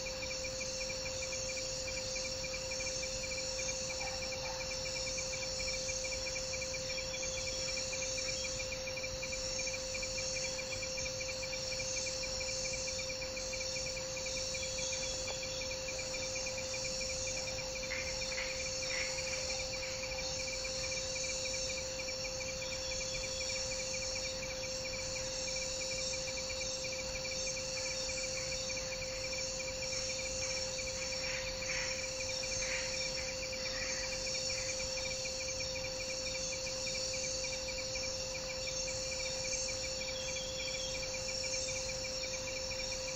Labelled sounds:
Osteocephalus oophagus